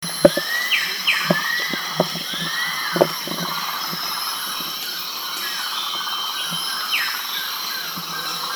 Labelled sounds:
Buff-breasted Wren (Cantorchilus leucotis)
- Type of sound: call
- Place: Purus River, Boca do Acre, State of Amazonas, Brazil
- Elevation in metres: 150
- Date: 2017-06-21 06:30
- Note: FCF02135 - Fonoteca Casa da Floresta